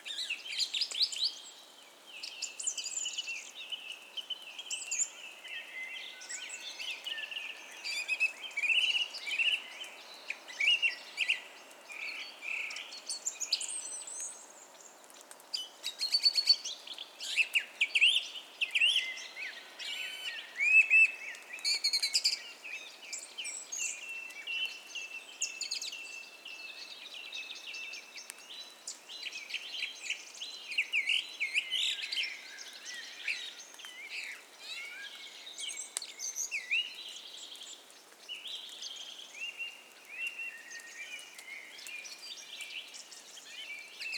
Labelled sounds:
Song Thrush (Turdus philomelos)
- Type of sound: song